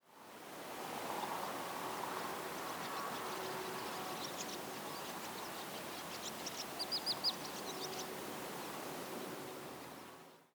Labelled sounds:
Wood Sandpiper (Tringa glareola)
- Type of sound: call
- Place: Gemeinde Koblach (near Koblach), Feldkirch, Vorarlberg, Austria
- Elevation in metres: 420
- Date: 2022-08-26 08:30